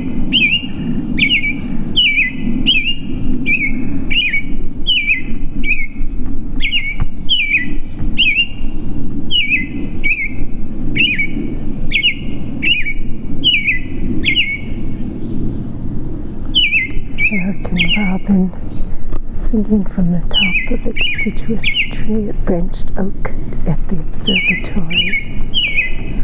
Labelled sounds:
American Robin (Turdus migratorius)
- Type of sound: song